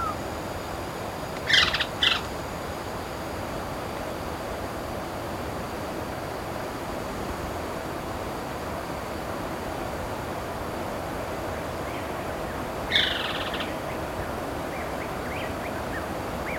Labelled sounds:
Masked Trogon (Trogon personatus)